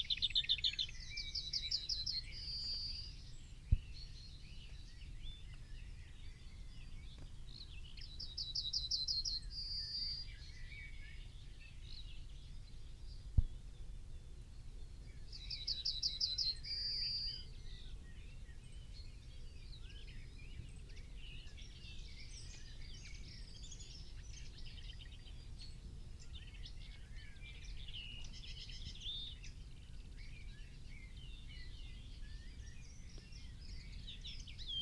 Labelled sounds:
Common Blackbird (Turdus merula)